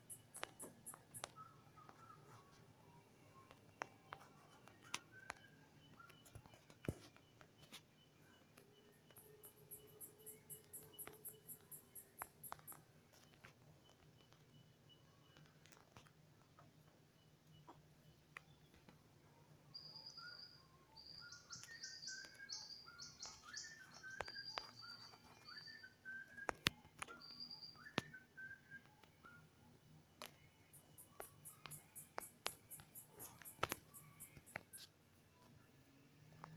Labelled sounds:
Grey Butcherbird (Cracticus torquatus)
- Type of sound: song